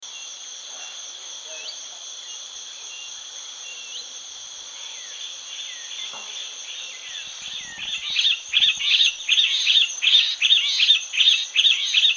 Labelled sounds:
Yellow-breasted Apalis (Apalis flavida)
- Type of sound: song
- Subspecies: neglecta
- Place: Mvuu, Liwonde, Malawi
- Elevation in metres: 480
- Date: 2015-12-07 06:21